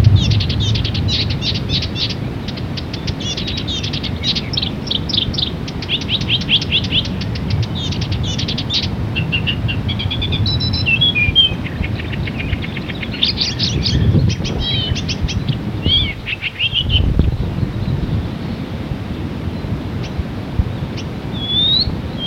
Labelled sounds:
Blyth's Reed Warbler (Acrocephalus dumetorum)
- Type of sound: song